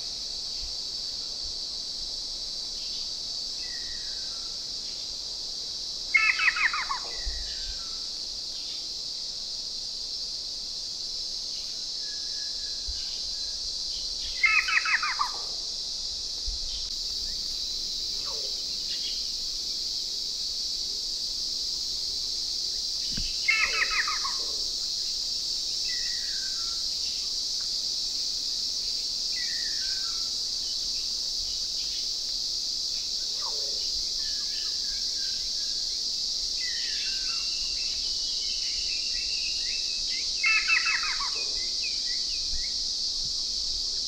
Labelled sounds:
Giant Coua (Coua gigas)
- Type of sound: song